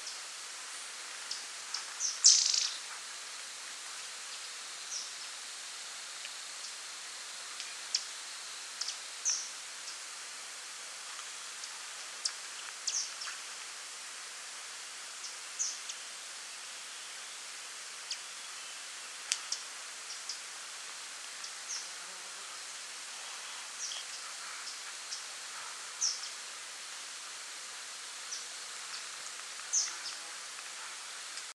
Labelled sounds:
Cinnamon Flycatcher (Pyrrhomyias cinnamomeus)